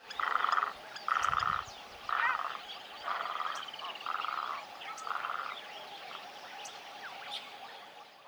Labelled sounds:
Great Egret (Ardea alba)
- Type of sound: flight call
- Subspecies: melanorhynchos
- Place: Lagune de Somone, Thiès, Senegal
- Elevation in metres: 0
- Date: 2017-10-10 07:30